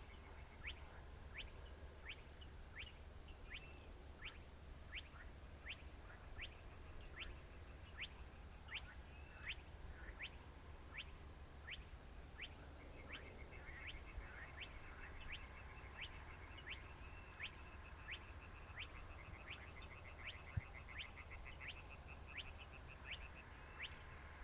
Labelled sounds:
Spotted Crake (Porzana porzana)
- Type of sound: song